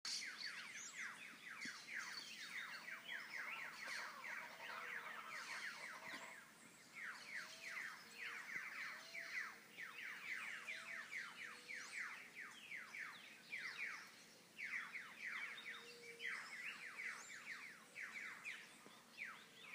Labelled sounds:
Black-chested Jay (Cyanocorax affinis)
- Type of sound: call, song
- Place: Anapoima, Cundinamarca, Colombia
- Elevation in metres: 800
- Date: 2015-03-28 09:30
- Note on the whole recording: No modified recording, made with an Iphone 5. Habitat: dry tropical forest, severely intervened. Three individuals looking for food